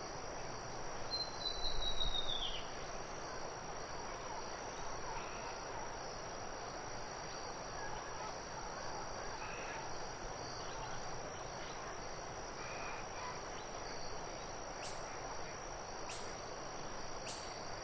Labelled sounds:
Southern Chestnut-tailed Antbird (Sciaphylax hemimelaena)
- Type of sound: song